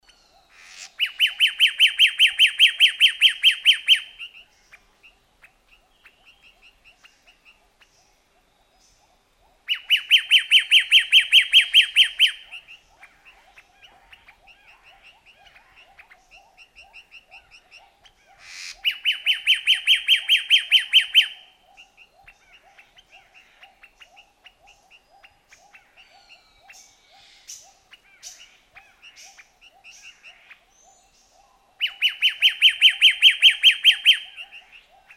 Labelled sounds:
Himalayan Cutia (Cutia nipalensis)
- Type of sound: song
- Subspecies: cervinicrissa
- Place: Bukit Fraser, border of Pahang and Selangor, Malaysia
- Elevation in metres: 1240
- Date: 2008-06-09 07:48
- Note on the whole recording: Male, response to playback